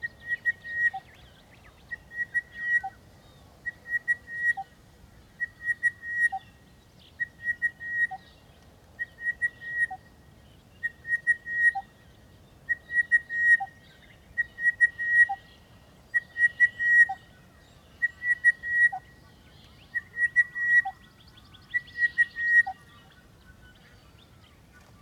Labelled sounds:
Crested Bellbird (Oreoica gutturalis)
- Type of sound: song